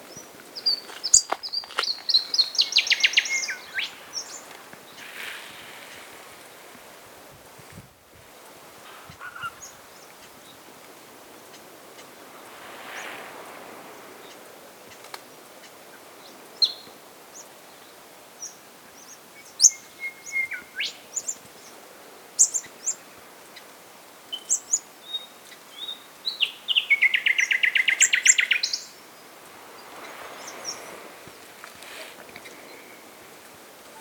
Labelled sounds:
Noisy Scrubbird (Atrichornis clamosus)
- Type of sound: call, song
- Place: Cheyne Beach, WA, Australia
- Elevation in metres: 10
- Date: 2016-10-18 15:00
- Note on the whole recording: Recording not modified. Bird not seen singing. Recording made just a few seconds before it ran across the sand track